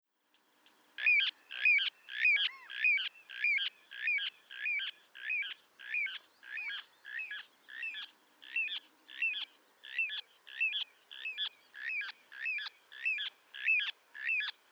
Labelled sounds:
Little Ringed Plover (Charadrius dubius)
- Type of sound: song
- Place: Enebågsudden, Brevik, Västergötland, Sweden
- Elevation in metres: 90
- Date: 2018-05-16 20:44
- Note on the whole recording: Flight song